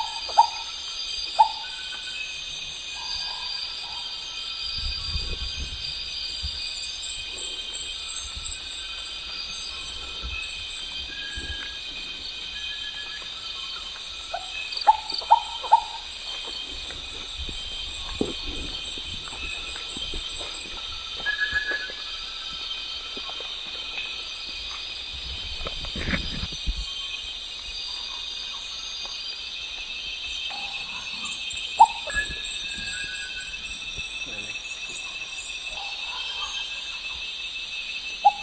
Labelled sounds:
Dulit Frogmouth (Batrachostomus harterti)
- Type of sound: call